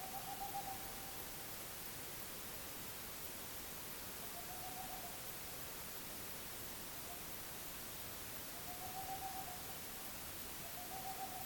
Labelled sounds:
Boreal Owl (Aegolius funereus)